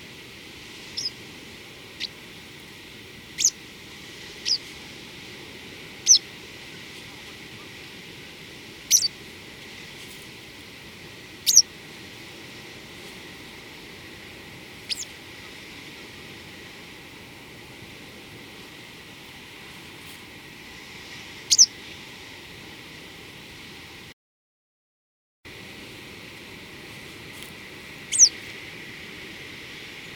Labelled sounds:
Eastern Yellow Wagtail (Motacilla tschutschensis)